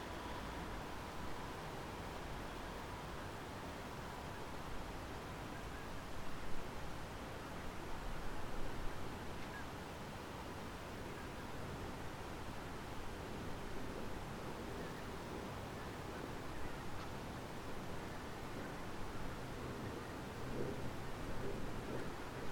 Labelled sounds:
Greater White-fronted Goose (Anser albifrons)
- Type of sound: nocturnal flight call
- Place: Great Britain (near London), Greater London, England, United Kingdom
- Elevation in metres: 70
- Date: 2020-11-29 20:15